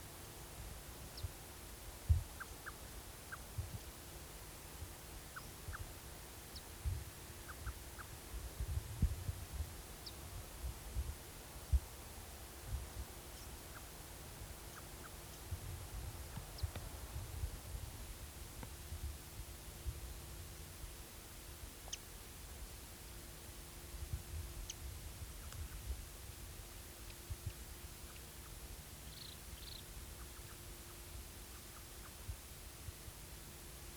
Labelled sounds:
Streak-backed Canastero (Asthenes wyatti)